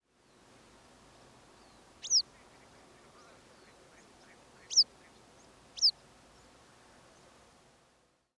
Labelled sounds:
Western Yellow Wagtail (Motacilla flava)
- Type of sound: flight call
- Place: Harden Quarries, Penistone, South Yorkshire, England, United Kingdom
- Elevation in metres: 400
- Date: 2023-08-31 08:17